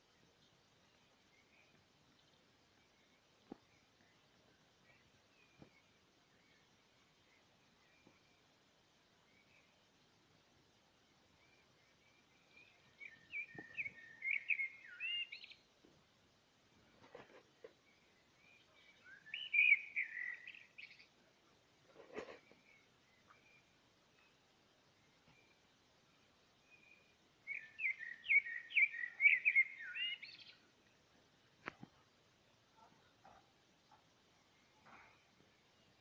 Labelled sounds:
Common Blackbird (Turdus merula)
- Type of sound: song